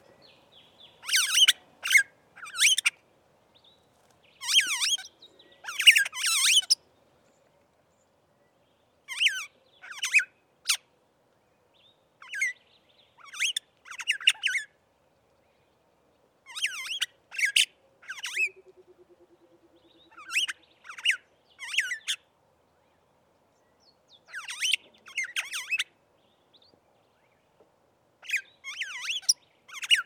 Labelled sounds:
Cape Starling (Lamprotornis nitens)
- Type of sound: song
- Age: adult
- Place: Kariega Game Reserve Eastern Cape (near Kenton-on-Sea), Western District, Eastern Cape, South Africa
- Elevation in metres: 10
- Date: 2021-09-04 10:00
- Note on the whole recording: Bird sitting on top of a bush and singing for about 5 minutes before it flew off. Recorded on a warm, calm morning at the beginning of Spring